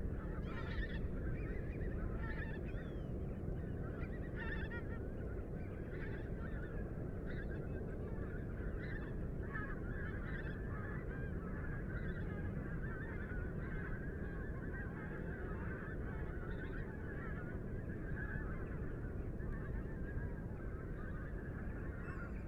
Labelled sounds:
Pink-footed Goose (Anser brachyrhynchus)